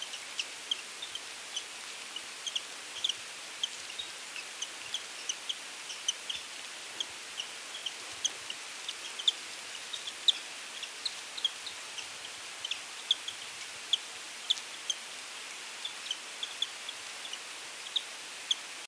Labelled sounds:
White-throated Treerunner (Pygarrhichas albogularis)
- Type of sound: call